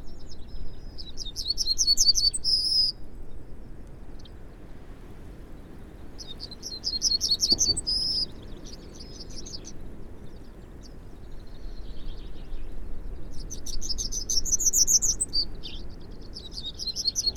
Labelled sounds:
Yellowhammer (Emberiza citrinella)
- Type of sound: song